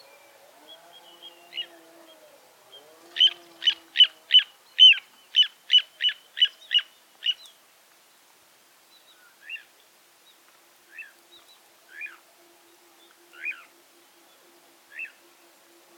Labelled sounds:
Little Ringed Plover (Charadrius dubius)
- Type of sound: call, song
- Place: Kalmthout, Antwerpen, Vlaanderen, Belgium
- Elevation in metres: 20
- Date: 2020-07-13 00:00